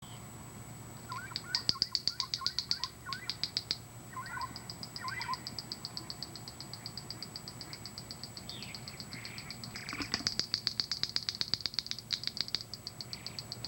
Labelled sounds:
Wren-like Rushbird (Phleocryptes melanops)
- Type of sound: song
- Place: Vale do Canal São Gonçalo - Rio Grande, Rio Grande do Sul, Brazil
- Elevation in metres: 0
- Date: 2007-08-05 10:13